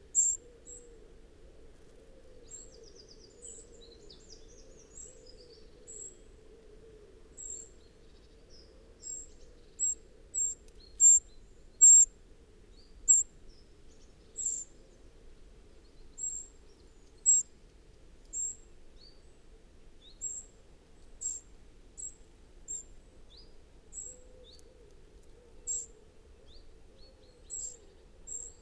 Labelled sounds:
Eurasian Wren (Troglodytes troglodytes)
- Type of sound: call